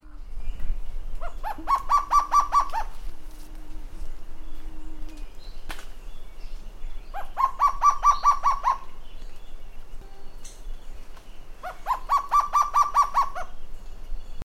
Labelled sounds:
Lattice-tailed Trogon (Trogon clathratus)
- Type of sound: call
- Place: Fortuna, Chiriqui Province, Panama
- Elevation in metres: 1200
- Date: 2010-04-18 8:00
- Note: My life bird!